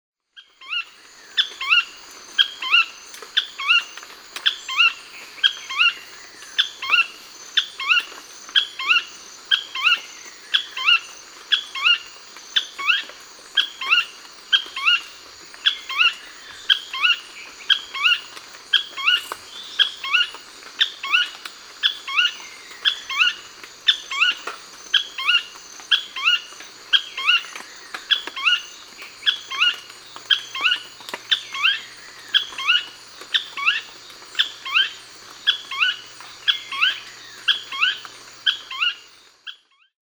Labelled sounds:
Ruddy Spinetail (Synallaxis rutilans)
- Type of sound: song
- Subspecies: caquetensis
- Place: Yasuní Research Station, Parque Nacional Yasuní, Orellana, Ecuador
- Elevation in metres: 280
- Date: 2011-01-07 6:45